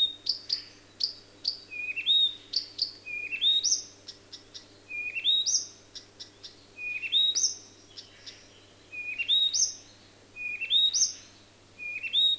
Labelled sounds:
Blyth's Reed Warbler (Acrocephalus dumetorum)